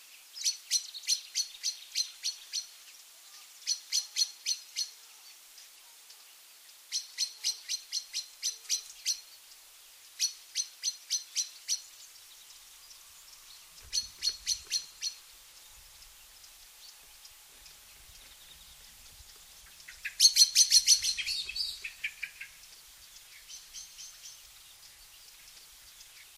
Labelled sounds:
Common Blackbird (Turdus merula)
- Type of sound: flight call